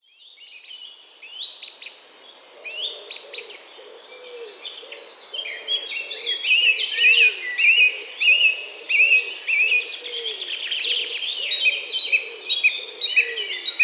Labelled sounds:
Song Thrush (Turdus philomelos)
- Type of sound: song
- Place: Cudrefin, Broye-Vully, Vaud, Switzerland
- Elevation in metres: 440
- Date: 2018-05-26 19:45